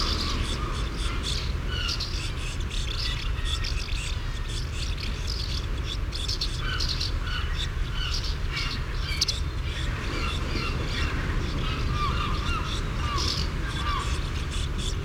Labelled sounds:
Common House Martin (Delichon urbicum)